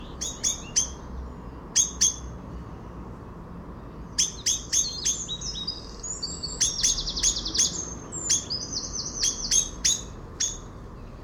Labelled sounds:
Common Blackbird (Turdus merula)
- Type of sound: alarm call
- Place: Ireland (near Cork), Cork City, County Cork, Ireland
- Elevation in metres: 10
- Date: 2020-06-05 05:30